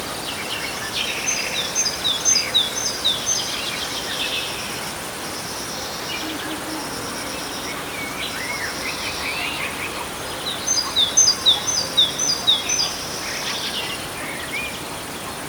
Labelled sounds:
Great Tit (Parus major)
- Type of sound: song
- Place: Santa Maria (near Tavira), Tavira, Faro, Portugal
- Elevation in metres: 10
- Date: 2019-05-10 20:29